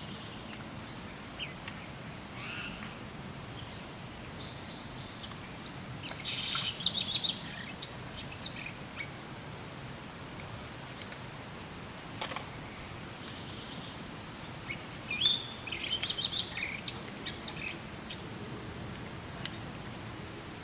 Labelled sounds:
Song Sparrow (Melospiza melodia)
- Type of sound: song